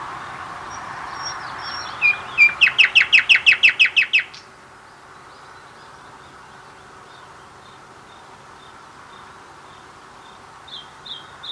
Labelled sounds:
Thrush Nightingale (Luscinia luscinia)
- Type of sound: song
- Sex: male
- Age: adult
- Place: Amsterdam, Amsterdam, Noord-Holland, Netherlands
- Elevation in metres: 0
- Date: 1993-05-23 08:00
- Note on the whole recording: Vagrant to The Netherlands